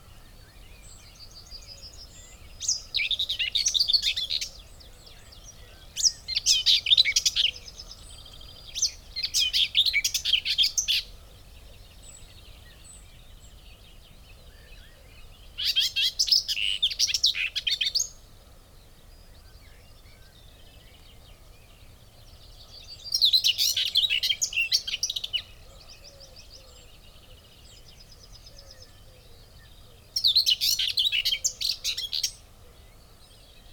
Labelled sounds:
Common Whitethroat (Curruca communis)
- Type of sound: song